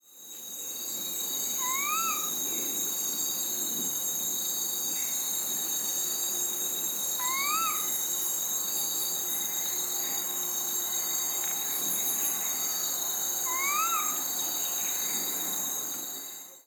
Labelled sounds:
Gould's Frogmouth (Batrachostomus stellatus)
- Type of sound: call
- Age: adult
- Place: Jenut Muda, Taman Negara Pahang, Malaysia
- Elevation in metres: 80
- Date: 2023-08-28 19:30